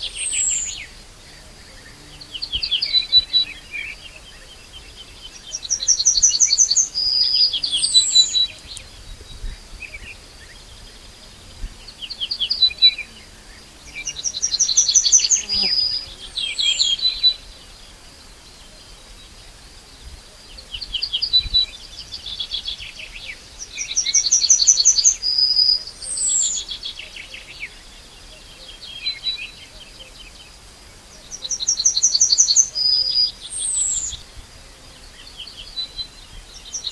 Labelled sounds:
Yellowhammer (Emberiza citrinella)
- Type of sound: song